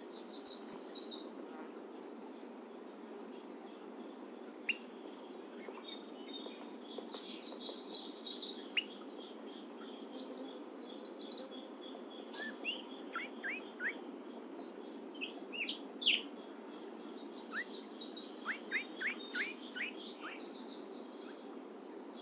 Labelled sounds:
Black-headed Grosbeak (Pheucticus melanocephalus)